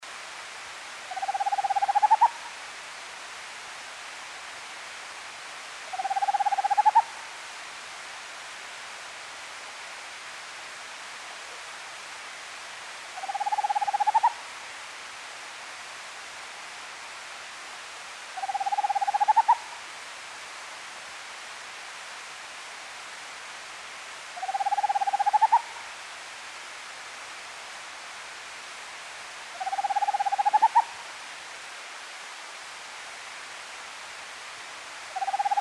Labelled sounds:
Tropical Screech Owl (Megascops choliba)
- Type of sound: song
- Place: Pedra do Camelo, Parque Nacional de Itatiaia, Itatiaia, Rio de Janeiro, Brazil
- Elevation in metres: 2340
- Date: 1999-11-25 19:15
- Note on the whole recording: DCB 290-10